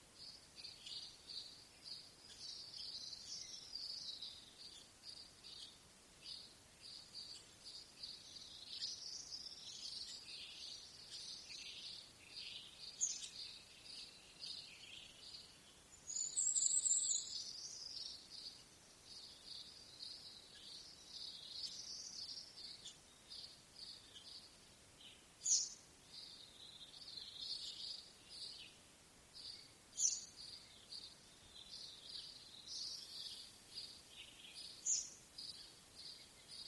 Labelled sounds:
Sunda Warbler (Phylloscopus grammiceps)
- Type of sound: call, song
- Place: Mount Kerinci, West Sumatra, Sumatra, Indonesia
- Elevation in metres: 2100
- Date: 2015-02-25 10:30